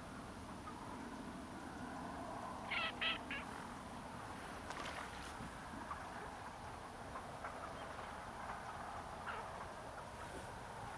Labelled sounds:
Tufted Duck (Aythya fuligula)
- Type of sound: call